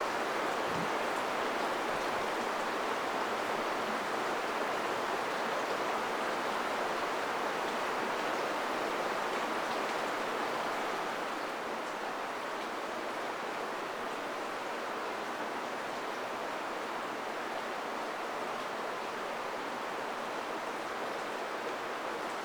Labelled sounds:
Andean Cock-of-the-rock (Rupicola peruvianus)
- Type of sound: song
- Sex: male
- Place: Parque Regional Barbas-Bremen, Filandia, Quindio, Colombia
- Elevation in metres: 1800
- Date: 2013-01-09 09:50
- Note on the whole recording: Ref OHM256 Natural vocalization. Distance to Mic: 20-40 meters. Three males in middle strata inside the forest, near to Barbas river. Low Montane Cloud Forest. Sunny weather. Not filtering